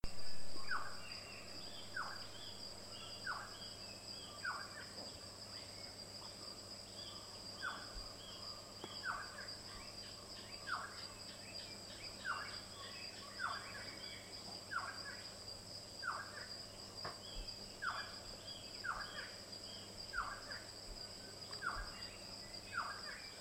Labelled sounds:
Hornbill Friarbird (Philemon yorki)
- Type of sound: dawn song
- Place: Greenhoose forest Lockhart, Cook Shire, Queensland, Australia
- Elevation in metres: 40
- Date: 2022-11-22 05:00